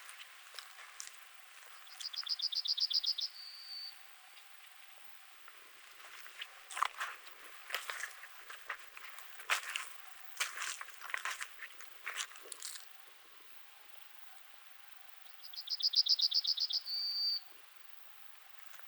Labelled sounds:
Yellowhammer (Emberiza citrinella)
- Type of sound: song